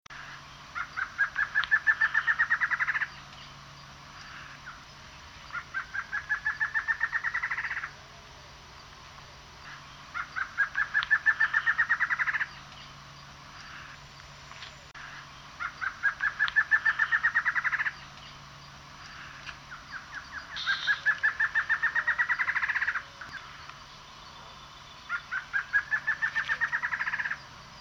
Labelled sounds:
Planalto Slaty Antshrike (Thamnophilus pelzelni)
- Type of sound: song
- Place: Horto de Ibiporã. Ibiporã - PR, Brazil
- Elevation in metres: 600
- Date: 2011-08-12 08:44